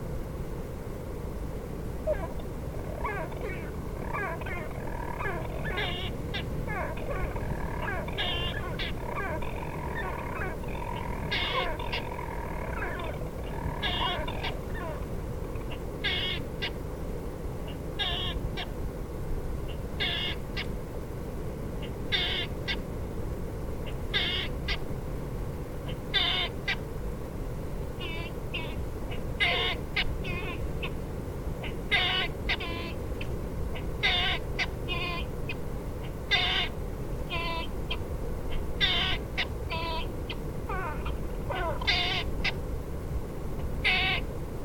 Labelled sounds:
European Storm Petrel (Hydrobates pelagicus)
- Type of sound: call, song
- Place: Skellig Michael, County Kerry, Ireland
- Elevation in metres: 100
- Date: 2021-07-28 22:00